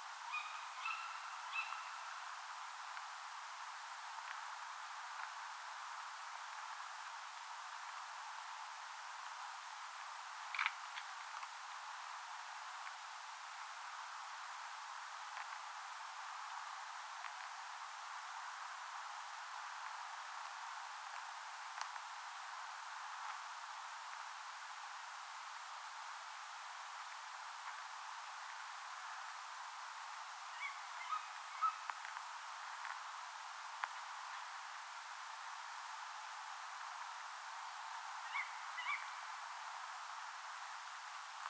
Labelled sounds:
Tawny Owl (Strix aluco)
- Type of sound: call